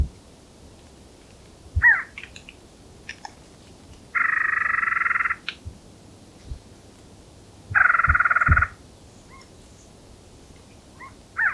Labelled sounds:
Planalto Slaty Antshrike (Thamnophilus pelzelni)
- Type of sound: call
- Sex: male
- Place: Iaras, Iaras, São Paulo, Brazil
- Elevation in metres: 650
- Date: 2018-05-15 08:30